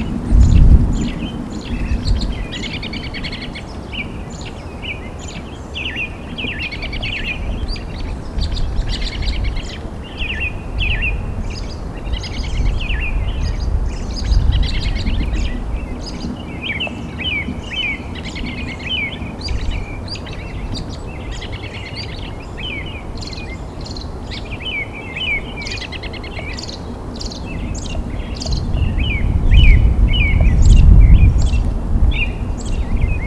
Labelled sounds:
American Robin (Turdus migratorius)
- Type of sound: song